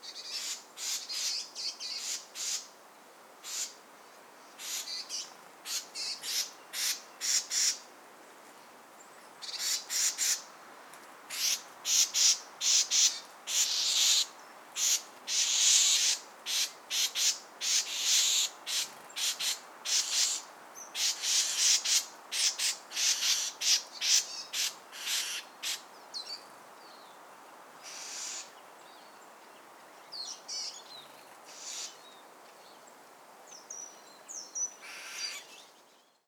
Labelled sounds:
Krüper's Nuthatch (Sitta krueperi)
- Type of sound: alarm call